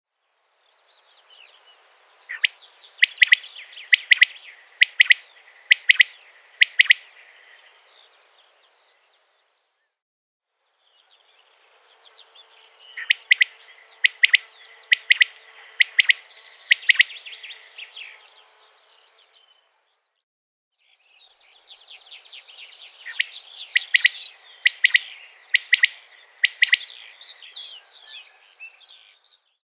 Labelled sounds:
Common Quail (Coturnix coturnix)
- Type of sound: song
- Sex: male
- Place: Gmina Kozłowo (near Krokowo), nidzicki, warmińsko-mazurskie, Poland
- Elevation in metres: 180
- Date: 2015-06-12 07:30